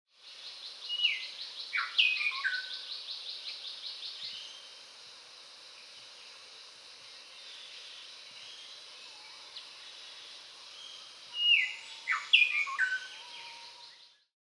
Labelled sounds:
Lesser Racket-tailed Drongo (Dicrurus remifer)